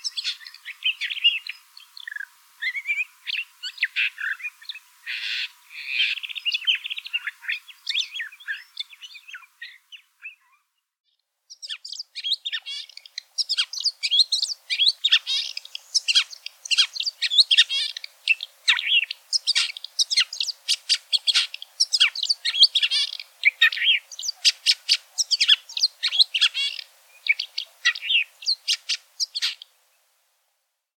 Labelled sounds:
Southern Fiscal (Lanius collaris)
- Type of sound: call
- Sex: male
- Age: adult
- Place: Moqhaka Local Municipality (near Viljoenskroon), Northern Free State, Free State, South Africa
- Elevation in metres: 1300
- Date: 2021-03-11 09:00
- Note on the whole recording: Long clip of bird mimicking various calls